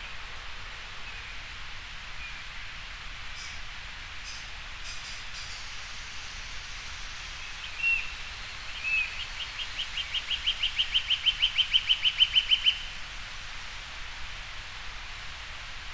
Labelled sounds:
Planalto Woodcreeper (Dendrocolaptes platyrostris)